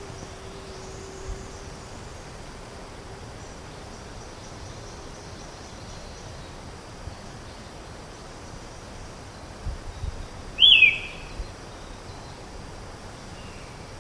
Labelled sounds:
Green-backed Robin (Pachycephalopsis hattamensis)
- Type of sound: song